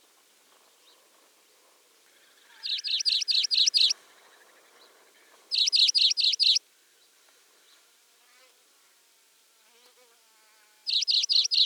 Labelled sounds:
Richard's Pipit (Anthus richardi)
- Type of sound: song